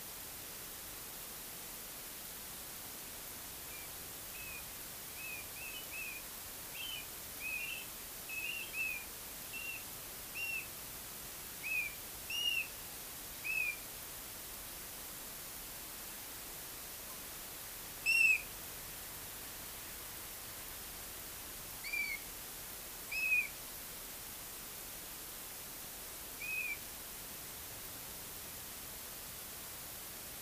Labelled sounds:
European Golden Plover (Pluvialis apricaria)
- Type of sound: call, flight call, nocturnal flight call
- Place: Buckton, East Riding of Yorkshire, England, United Kingdom
- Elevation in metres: 90
- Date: 2022-03-30 00:43